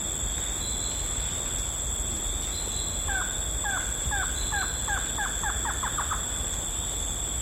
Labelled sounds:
Northern Slaty Antshrike (Thamnophilus punctatus)
- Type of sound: song
- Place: Rio Grande forest reserve, Bolívar, Venezuela
- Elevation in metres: 160
- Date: 2008-01-15 00:00